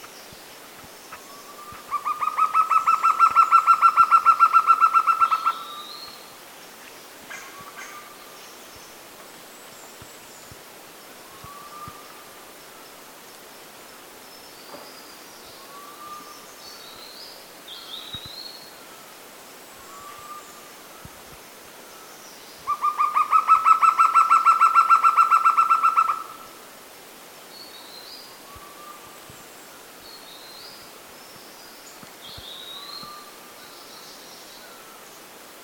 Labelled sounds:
Ward's Trogon (Harpactes wardi)
- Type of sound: song
- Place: Sunderview, Eaglenest, Arunachal Pradesh, India
- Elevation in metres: 2400
- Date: 2017-06-03 06:00